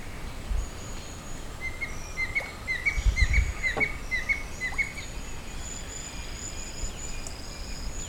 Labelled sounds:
Klages's Antwren (Myrmotherula klagesi)
- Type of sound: song
- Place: Anavilhanas Archipelago, Amazonas, Brazil
- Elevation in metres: 10
- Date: 2016-05-14 08:00